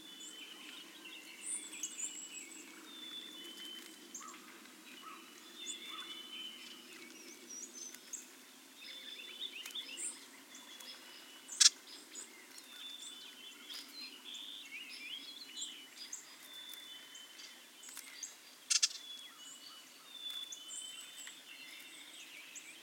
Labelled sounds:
Ruby-crowned Kinglet (Corthylio calendula)
- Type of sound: call